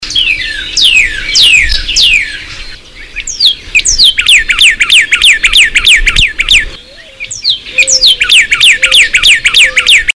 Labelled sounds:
Northern Cardinal (Cardinalis cardinalis)
- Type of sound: song
- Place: Rancho Loreto, San Fernando, Tamaulipas, Mexico
- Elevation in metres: 50
- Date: 2008-10-05 07:30